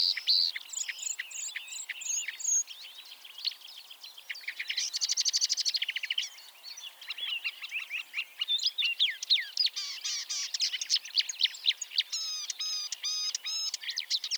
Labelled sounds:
Marsh Warbler (Acrocephalus palustris)